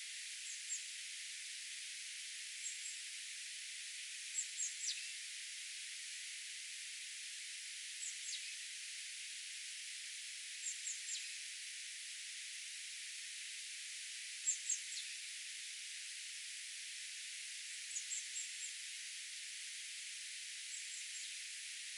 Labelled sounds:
Marsh Tit (Poecile palustris)
- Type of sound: call